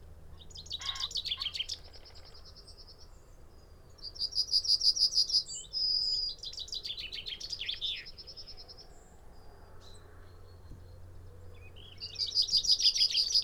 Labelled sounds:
Yellowhammer (Emberiza citrinella)
- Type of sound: song